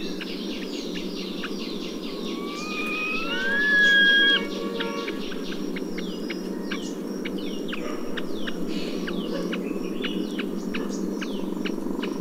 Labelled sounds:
White-bellied Drongo (Dicrurus caerulescens)
- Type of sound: call